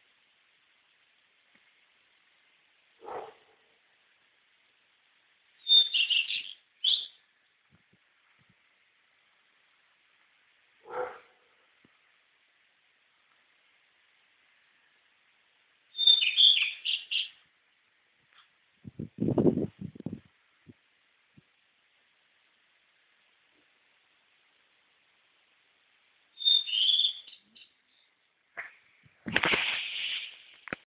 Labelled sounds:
Common Redstart (Phoenicurus phoenicurus)
- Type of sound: song